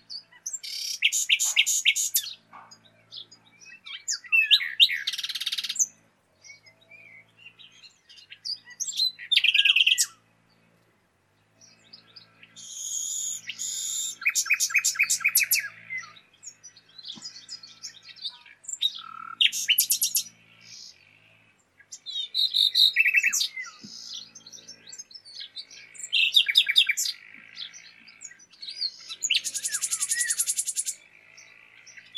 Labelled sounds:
Common Nightingale (Luscinia megarhynchos)
- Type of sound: song